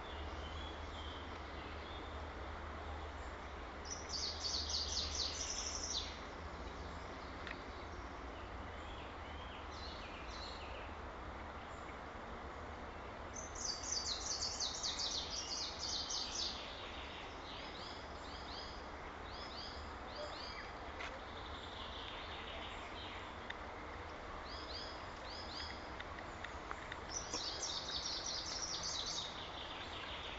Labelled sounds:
Greenish Warbler (Phylloscopus trochiloides)
- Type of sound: song